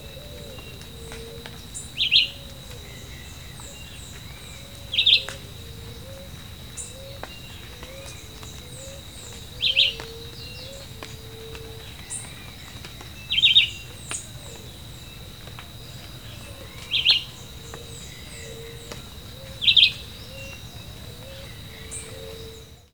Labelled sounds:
Chivi Vireo (Vireo chivi)
- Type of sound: song